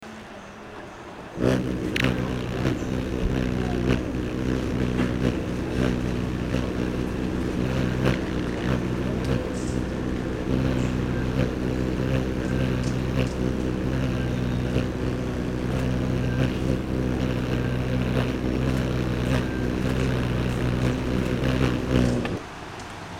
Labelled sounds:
Magenta-throated Woodstar (Philodice bryantae)
- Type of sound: call, wing noise
- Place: Monteverde Hummingbird Gallery, Puntarenas, Costa Rica
- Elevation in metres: 1500
- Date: 2014-02-23 11:00